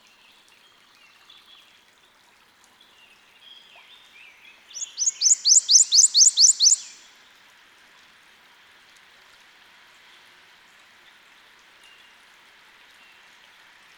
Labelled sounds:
Prothonotary Warbler (Protonotaria citrea)